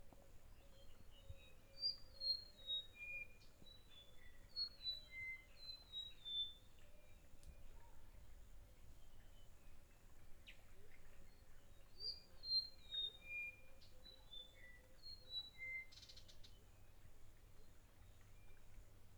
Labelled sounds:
Brown-throated Wattle-eye (Platysteira cyanea)
- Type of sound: song
- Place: Abu, Formosa, Bijagós Archipelago, Guinea-Bissau
- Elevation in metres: 10
- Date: 2018-12-05 08:00